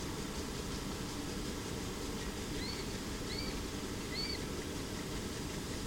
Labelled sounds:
Little Grebe (Tachybaptus ruficollis)
- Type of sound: nocturnal flight call
- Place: Moeskroen, Henegouwen, Waals Gewest, Belgium
- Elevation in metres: 40
- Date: 2020-05-27 23:30